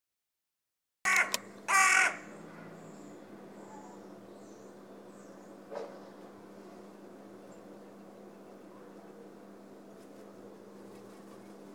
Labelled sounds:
Carrion Crow (Corvus corone)
- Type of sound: call, flight call
- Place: Norwich, Norfolk, England, United Kingdom
- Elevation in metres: 10
- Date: 2020-04-26 17:30